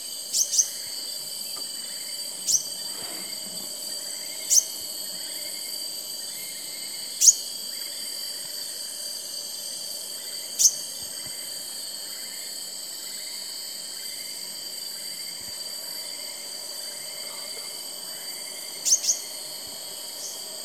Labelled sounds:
Yellow-breasted Flowerpecker (Prionochilus maculatus)
- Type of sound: call
- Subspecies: oblitus
- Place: Johor, Panti Forest Reserve, Malaysia
- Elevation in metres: 30
- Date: 2019-10-12 09:30